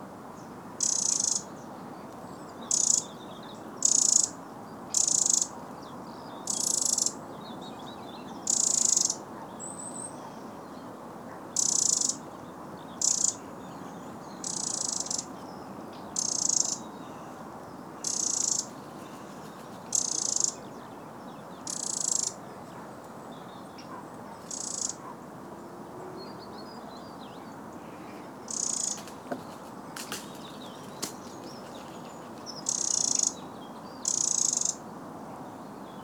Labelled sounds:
Eurasian Wren (Troglodytes troglodytes)
- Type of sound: call
- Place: near Hessay, York, England, United Kingdom
- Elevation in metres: 20
- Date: 2023-10-29 10:30
- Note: call, churr; unmodified recording